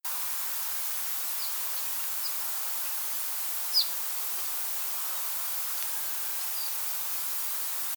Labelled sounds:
Ortolan Bunting (Emberiza hortulana)
- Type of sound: call, flight call
- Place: Arnhem, Arnhem, Gelderland, Netherlands
- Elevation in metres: 10
- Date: 2019-09-22 06:36
- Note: same bird, but now all calls, including the faint ones.. In total the duration was 23 seconds between the 1st and the last call (last call barely hearable).. it was shortened by me. Listen to best call at XC498831